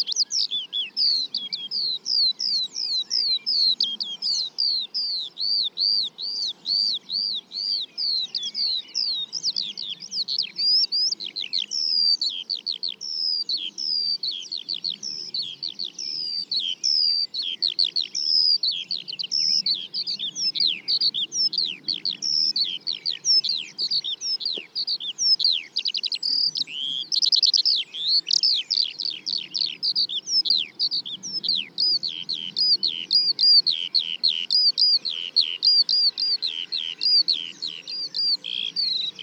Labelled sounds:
Eurasian Skylark (Alauda arvensis)
- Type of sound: song